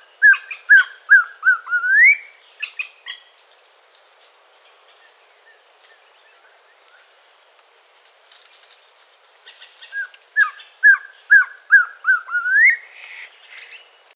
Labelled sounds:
Watkins's Antpitta (Grallaria watkinsi)
- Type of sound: song